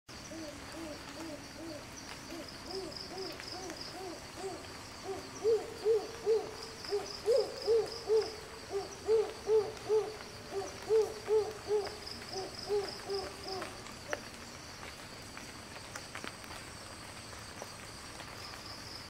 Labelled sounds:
White-crowned Hornbill (Berenicornis comatus)
- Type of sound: call
- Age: juvenile
- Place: Bukit Wang Recreational Forest (near Jitra), Kedah, Malaysia
- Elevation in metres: 130
- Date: 2020-12-20 09:00
- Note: raining